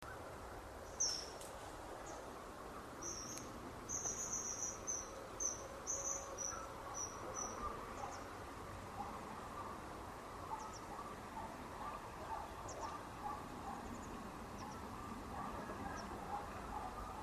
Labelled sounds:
Common Kingfisher (Alcedo atthis)
- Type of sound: flight call
- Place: Briteiros (Santo Estêvão), Guimarães, Braga, Portugal
- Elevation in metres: 130
- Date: 2017-09-25 18:53
- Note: Habitat: Riparian vegetation on the bank of a river